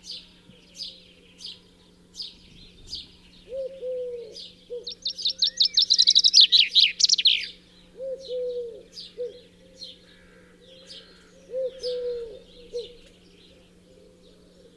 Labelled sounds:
Common Chaffinch (Fringilla coelebs)
- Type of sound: song